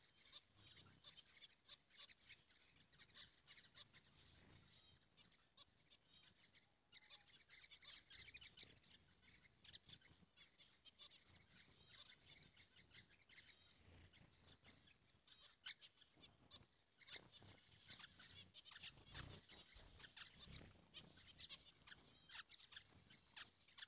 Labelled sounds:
Painted Finch (Emblema pictum)
- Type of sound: alarm call, call, duet, flight call
- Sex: female, male
- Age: adult, juvenile
- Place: Hart, Central Desert Shire, Northern Territory, Australia
- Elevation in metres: 650
- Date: 2020-08-03 13:00
- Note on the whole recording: Recorder placed on the ground close to small pool where large groups of Painted Finch (up to 50) and Zebra Finch (20-30) were coming in to a gorge to drink. A handful of Diamond Dove were present but rarely call- their wingbeats are audible at times. This is an except from a longer recording. Amplified but otherwise unmodified